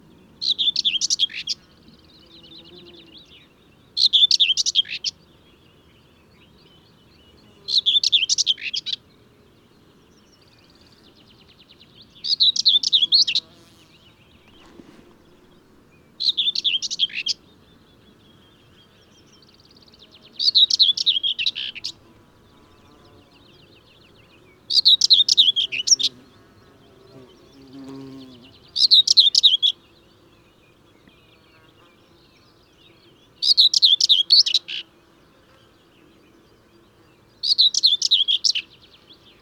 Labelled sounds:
Common Whitethroat (Curruca communis)
- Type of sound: song
- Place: Valdrôme, Drôme, Auvergne-Rhône-Alpes, France
- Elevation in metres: 1700
- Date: 2018-06-26 10:00